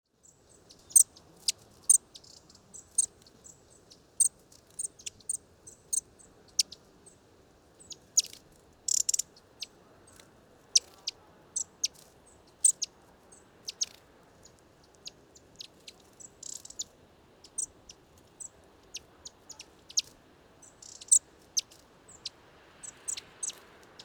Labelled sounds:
Black-throated Bushtit (Aegithalos concinnus)
- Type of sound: call
- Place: George Everest, Uttarakhand, India
- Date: 2019-04-17 10:23